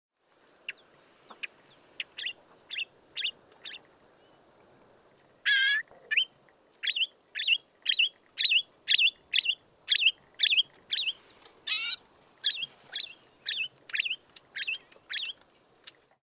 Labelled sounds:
Cape Longclaw (Macronyx capensis)
- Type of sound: call, song
- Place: Dullstroom area, Mpumalanga, South Africa
- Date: 2013-02-15 07:00